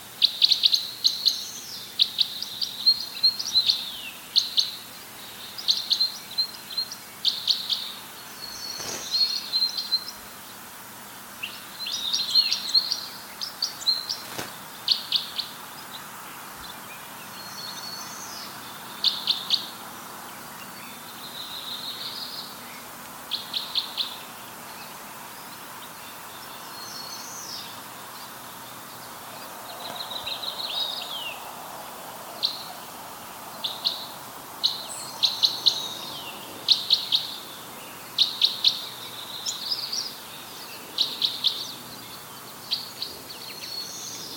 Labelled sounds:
Red Crossbill (Loxia curvirostra)
- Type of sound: call
- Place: Fort Flagler State Park, Marrowstone, Jefferson County, Washington, United States
- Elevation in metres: 40
- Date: 2021-05-22 10:00